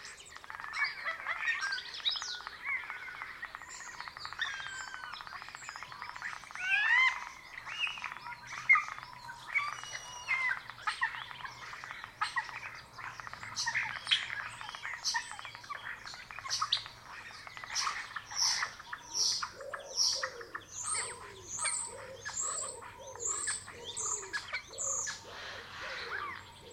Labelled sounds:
Common Starling (Sturnus vulgaris)
- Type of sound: song